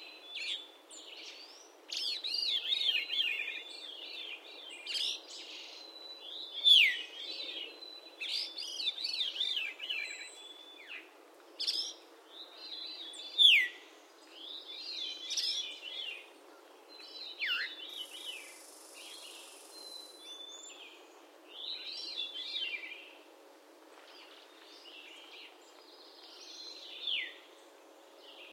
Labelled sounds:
Veery (Catharus fuscescens)